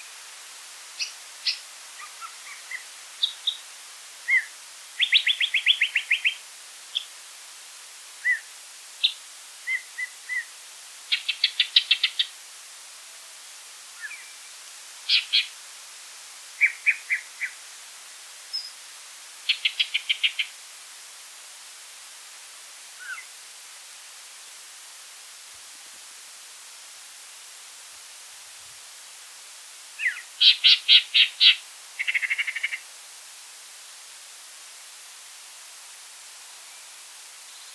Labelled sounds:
Yellow-breasted Chat (Icteria virens)
- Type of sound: song